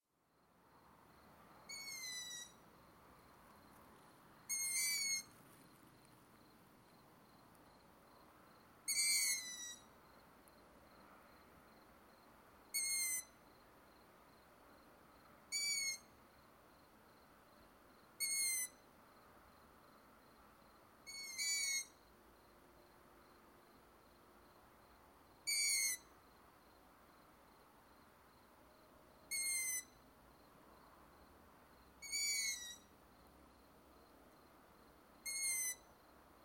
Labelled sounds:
Long-eared Owl (Asio otus)
- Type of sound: begging call
- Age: juvenile
- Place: Baden-Württemberg (near Ofterdingen), Tübingen, Baden-Württemberg, Germany
- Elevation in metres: 460
- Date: 2017-05-26 22:00
- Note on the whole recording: at least four young, probably recently fledged